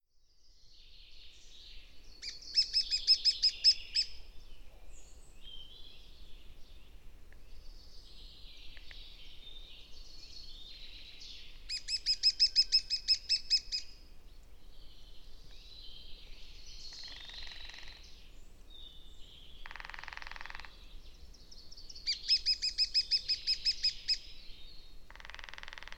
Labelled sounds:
Lesser Spotted Woodpecker (Dryobates minor)
- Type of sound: drumming, song
- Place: Arrondissement de Rennes (near Paimpont), Ille-et-Vilaine, Bretagne, France
- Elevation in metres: 110
- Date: 2023-03-27 11:15